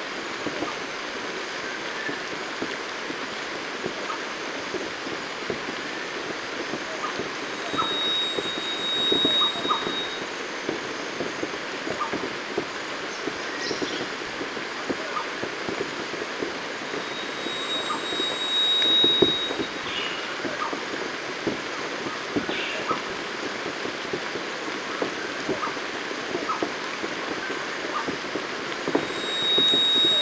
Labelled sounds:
Glossy-mantled Manucode (Manucodia ater)
- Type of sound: song